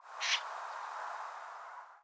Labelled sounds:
Common Snipe (Gallinago gallinago)
- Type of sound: alarm call, flight call
- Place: Alvão (near Lixa do Alvão), Vila Pouca de Aguiar, Vila Real, Portugal
- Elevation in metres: 900
- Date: 2023-10-03 07:30